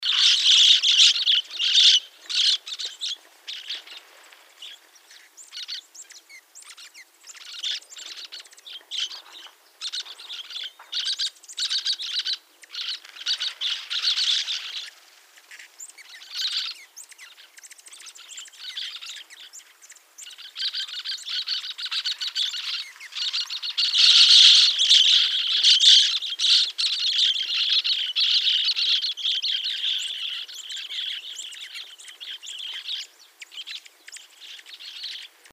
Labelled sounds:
Mountain Parakeet (Psilopsiagon aurifrons)
- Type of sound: call
- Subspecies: aurifrons
- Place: Lomas de Lachay, Lima, Peru
- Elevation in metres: 150
- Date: 2010-01-22 10:52